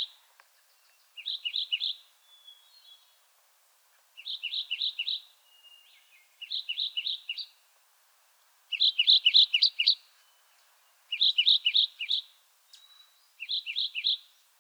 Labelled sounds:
Olive Warbler (Peucedramus taeniatus)
- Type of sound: dawn song